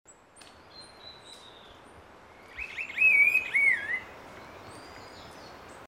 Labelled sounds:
Rufous-browed Peppershrike (Cyclarhis gujanensis)
- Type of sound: song
- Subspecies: virenticeps
- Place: Bosque Cachil, Peru
- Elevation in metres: 2500
- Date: 2010-07-09 07:30
- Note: natural vocalization. bird not observed